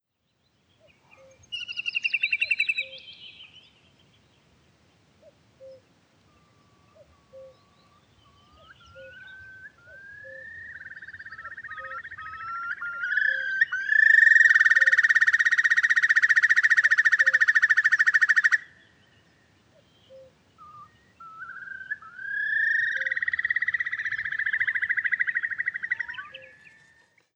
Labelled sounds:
Eurasian Whimbrel (Numenius phaeopus)
- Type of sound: song
- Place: Gransjön, Vilhelmina Municipality, Västerbotten County, Sweden
- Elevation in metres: 550
- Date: 2022-06-09 05:00